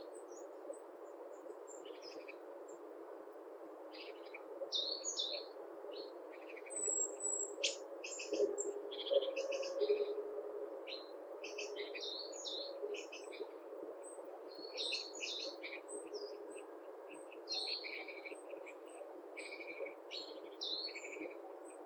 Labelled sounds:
Great Tit (Parus major)